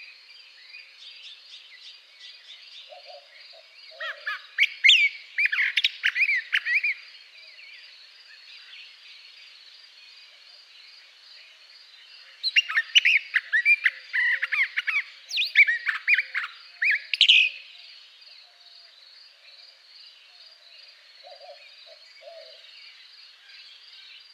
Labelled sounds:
Curve-billed Thrasher (Toxostoma curvirostre)
- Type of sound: song